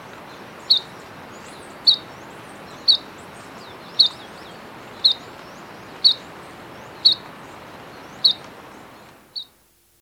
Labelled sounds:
Orange-banded Flycatcher (Nephelomyias lintoni)
- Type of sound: dawn song